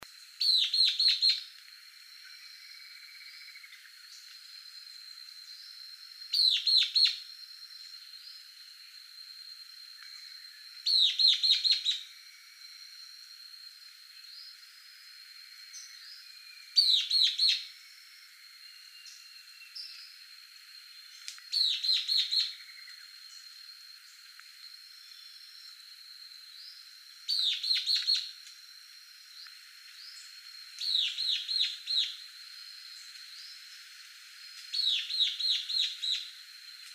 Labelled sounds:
Euler's Flycatcher (Lathrotriccus euleri)
- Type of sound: song
- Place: Inhotim, Brumadinho, Minas Gerais State, Brazil
- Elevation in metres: 890
- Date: 2009-12-19 07:16